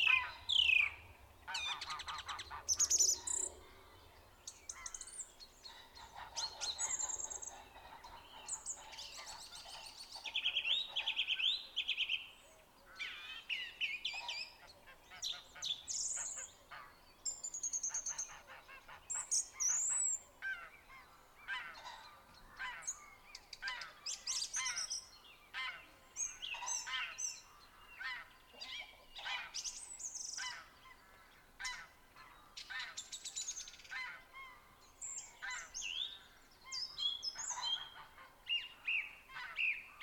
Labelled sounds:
Song Thrush (Turdus philomelos)